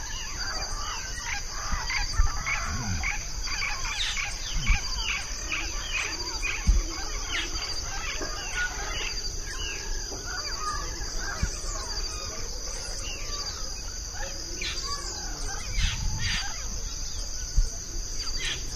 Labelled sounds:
Orange-winged Amazon (Amazona amazonica)
- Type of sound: song